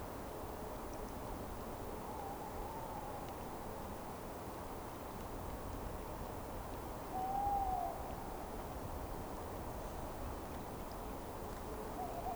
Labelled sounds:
Tawny Owl (Strix aluco)